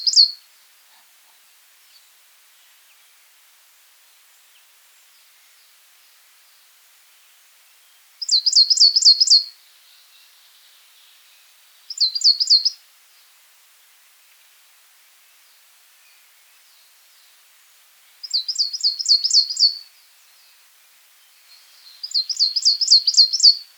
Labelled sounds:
Coal Tit (Periparus ater)
- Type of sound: call